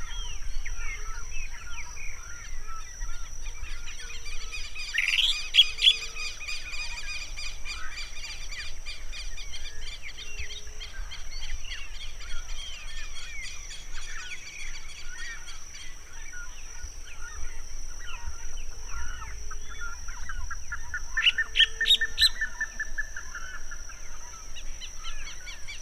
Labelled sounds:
Chalk-browed Mockingbird (Mimus saturninus)
- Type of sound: song